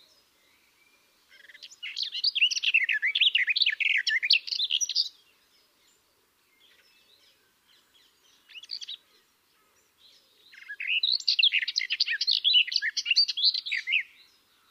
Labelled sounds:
Garden Warbler (Sylvia borin)
- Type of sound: song